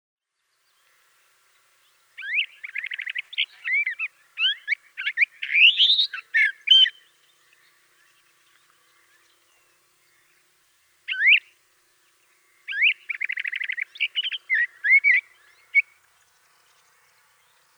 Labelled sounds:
LeConte's Thrasher (Toxostoma lecontei)
- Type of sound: call, song
- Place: Clark's Dry Lake, Borrego Springs, San Diego County, California, United States
- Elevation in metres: 180
- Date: 2013-03-22 09:04
- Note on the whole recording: This vocalization happened as the first of two loud off-road motorcycles approached. -see XC141434 for vocalizations with approaching second motorcycle